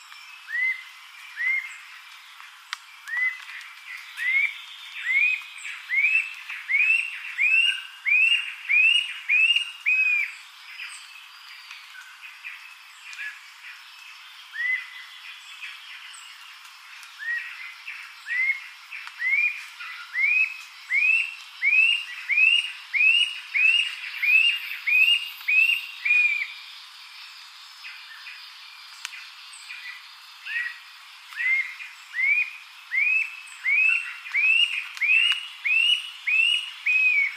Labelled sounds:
Grey-hooded Attila (Attila rufus)
- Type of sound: song
- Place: Green Trail, Reserva Ecológica de Guapiaçu, RJ, Brazil
- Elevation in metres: 170
- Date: 2015-10-24 06:30